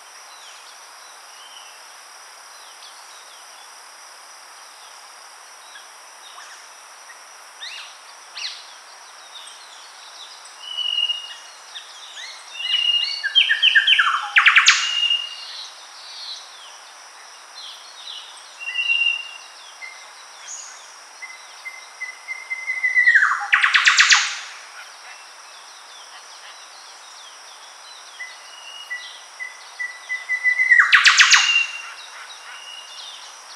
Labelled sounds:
Oriole Whistler (Pachycephala orioloides)
- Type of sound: song